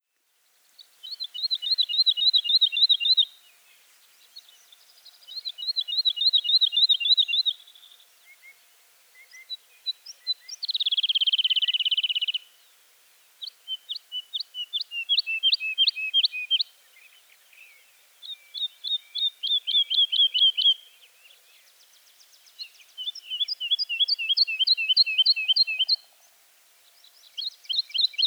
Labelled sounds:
Woodlark (Lullula arborea)
- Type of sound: song
- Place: Koitjärve, Kuusalu Parish, Harju maakond, Estonia
- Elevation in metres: 90
- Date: 2021-04-30 09:00
- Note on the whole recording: At first one, then two individuals. HPF NR